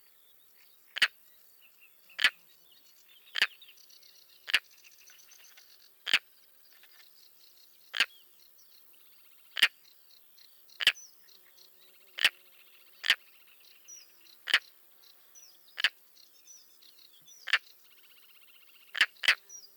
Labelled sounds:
European Roller (Coracias garrulus)
- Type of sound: call